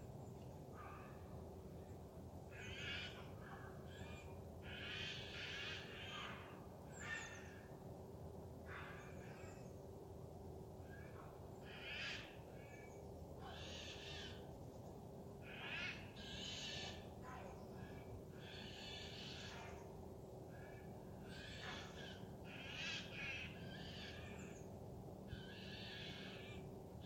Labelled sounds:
Eurasian Jay (Garrulus glandarius)